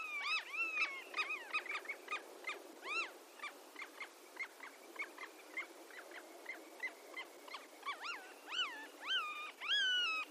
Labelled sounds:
Long-tailed Jaeger (Stercorarius longicaudus)
- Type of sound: call